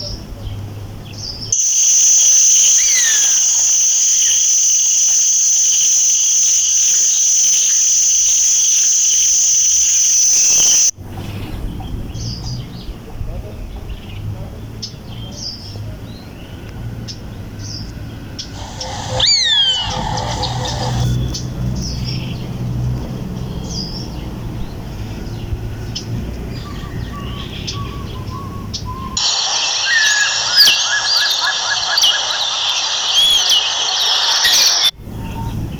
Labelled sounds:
Lizard Buzzard (Kaupifalco monogrammicus)